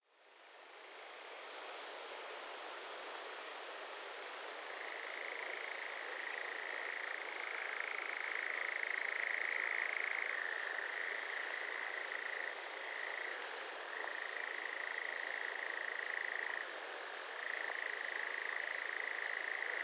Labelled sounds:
European Nightjar (Caprimulgus europaeus)
- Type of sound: call, flight call, song
- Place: Rheden, Rheden, Gelderland, Netherlands
- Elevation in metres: 60
- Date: 2014-05-20 22:10